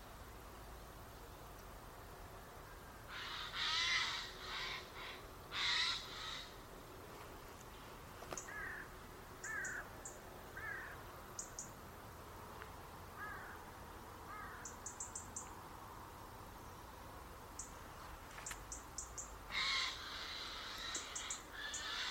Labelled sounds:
Eurasian Jay (Garrulus glandarius)
- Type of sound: call